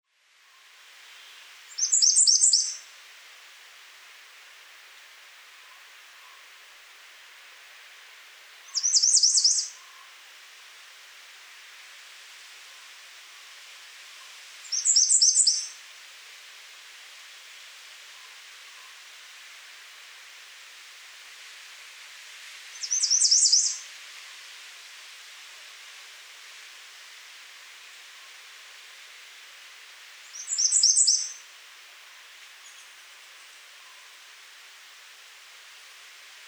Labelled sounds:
American Redstart (Setophaga ruticilla)
- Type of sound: song
- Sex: male
- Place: Ile-aux-Grues, Montmagny, Québec, Canada
- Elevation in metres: 0
- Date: 2017-07-02 18:17
- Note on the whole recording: Habitat: mature deciduous forest